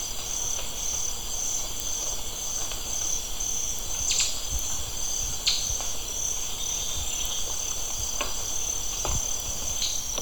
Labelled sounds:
Fiery Topaz (Topaza pyra)
- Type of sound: song